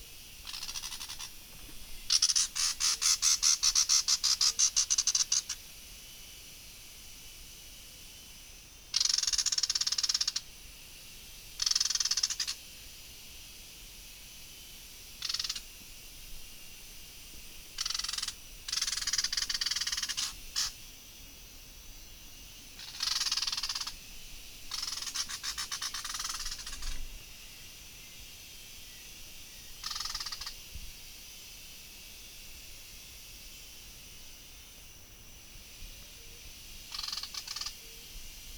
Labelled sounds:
Bay Wren (Cantorchilus nigricapillus)
- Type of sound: call